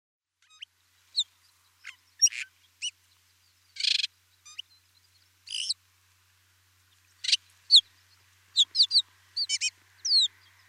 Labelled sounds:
White-rumped Snowfinch (Onychostruthus taczanowskii)
- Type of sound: song
- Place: Er La pass, Qinghai, China
- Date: 2019-07-11 08:30